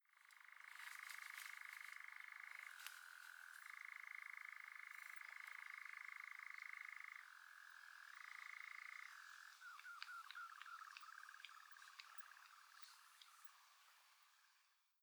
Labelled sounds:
European Nightjar (Caprimulgus europaeus)
- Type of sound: song
- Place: Goirle, Goirle, Noord-Brabant, Netherlands
- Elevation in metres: 20
- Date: 2016-07-08 23:00